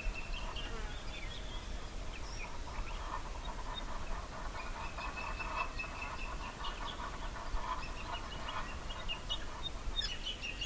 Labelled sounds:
Booted Eagle (Hieraaetus pennatus)
- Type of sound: call